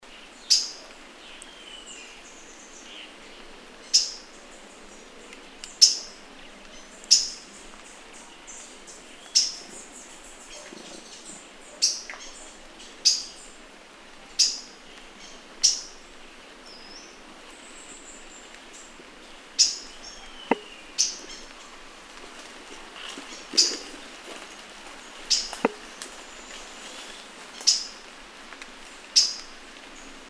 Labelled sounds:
Rufous-breasted Leaftosser (Sclerurus scansor)
- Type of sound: chamado
- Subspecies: cearensis
- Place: Parque das Trilhas, Guaramiranga-CE, Ceará, Brazil
- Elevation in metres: 880
- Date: 2014-06-14 13:10
- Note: distance to observer:10m; habitat:Mata Úmida; recorder:Sony PCM-M10; microphone:Sennheiser ME-066; weather:Nublado